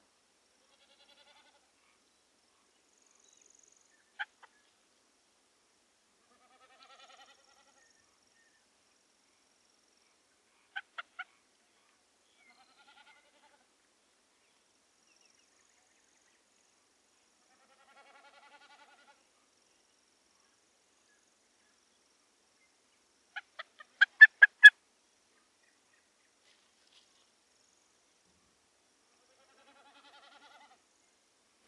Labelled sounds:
Common Snipe (Gallinago gallinago)
- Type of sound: call, flight call
- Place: Lawki Swamp, Biebrza NP, Gm. Trzcianne, moniecki, podlaskie, Poland
- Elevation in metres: 100
- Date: 2020-05-20 02:00
- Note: male display on air and probably female calls close to the microphone